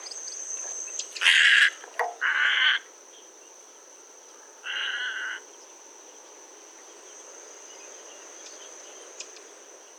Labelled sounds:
Little Egret (Egretta garzetta)
- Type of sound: alarm call, flight call
- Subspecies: garzetta
- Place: Mai Po Nature Reserve, New Territories, Hong Kong, China
- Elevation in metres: 10
- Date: 2020-10-27 09:00